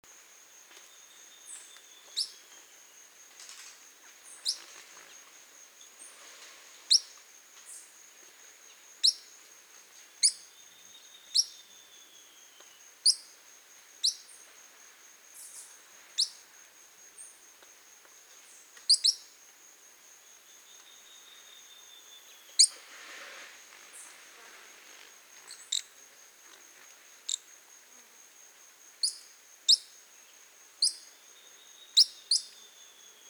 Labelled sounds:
Short-tailed Pygmy Tyrant (Myiornis ecaudatus)
- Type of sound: call
- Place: Cristalino Jungle Lodge, MT, Brazil
- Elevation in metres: 250
- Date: 2003-04-04 09:56
- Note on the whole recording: At lodge, behind bungalows. Three different calls by two birds in a small tree